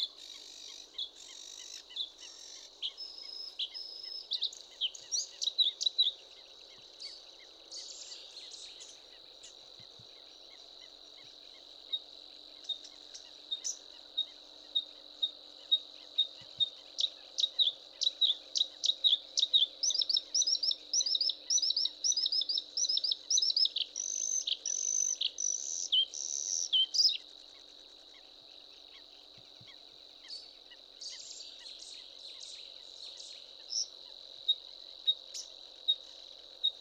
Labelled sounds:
Bluethroat (Luscinia svecica)